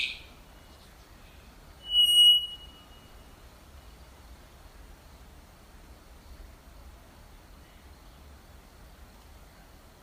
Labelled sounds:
Three-wattled Bellbird (Procnias tricarunculatus)
- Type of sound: song